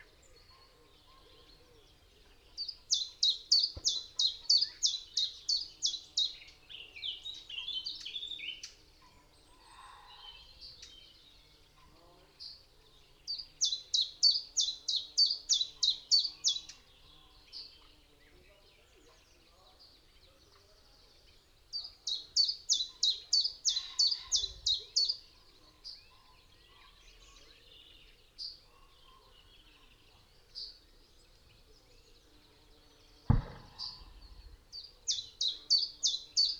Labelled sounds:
Common Chiffchaff (Phylloscopus collybita)
- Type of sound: song